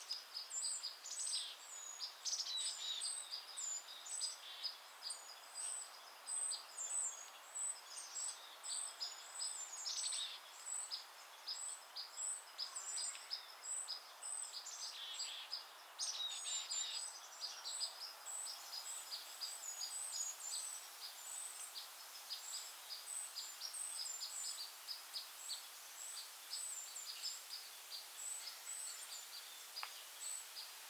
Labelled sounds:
Golden-crowned Kinglet (Regulus satrapa)
- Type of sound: call
- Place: West Fork-Mt. Baldy Trail, Apache National Forest, Apache County, Arizona, United States
- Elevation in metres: 2900
- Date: 2014-09-02 09:30
- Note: Flock responding to whistled owl imitations